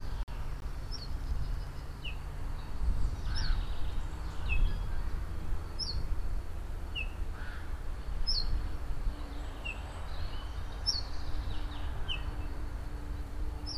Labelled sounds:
Ortolan Bunting (Emberiza hortulana)
- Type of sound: call
- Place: Dahme-Heideseen (near Heidesee), Brandenburg, Germany
- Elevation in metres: 50
- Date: 2014-05-22 06:03